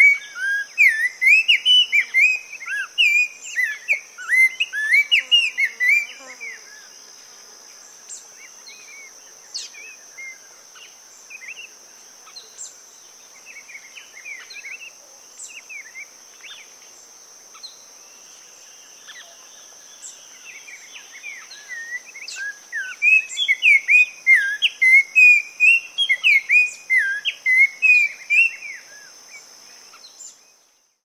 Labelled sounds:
Yellow-backed Oriole (Icterus chrysater)
- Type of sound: song